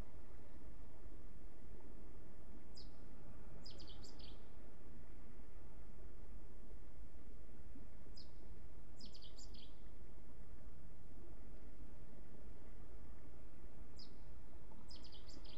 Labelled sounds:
Cetti's Warbler (Cettia cetti)
- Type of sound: song